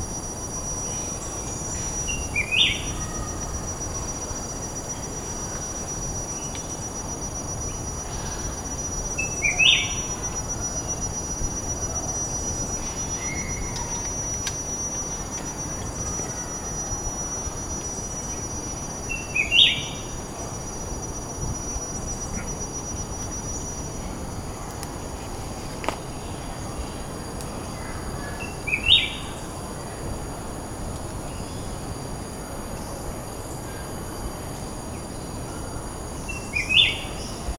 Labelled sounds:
Black-crested Bulbul (Rubigula flaviventris)
- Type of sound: call